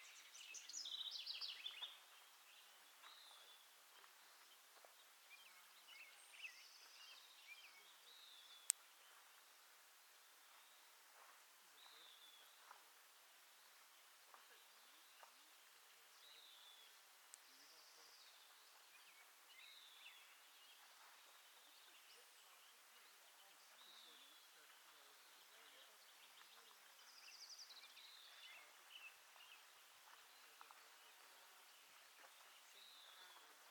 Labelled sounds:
Orange-crowned Warbler (Leiothlypis celata)
- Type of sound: song